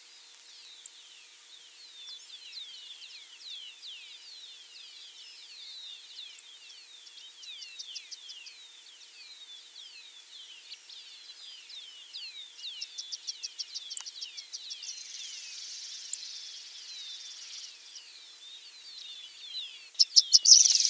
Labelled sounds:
Peruvian Pipit (Anthus peruvianus)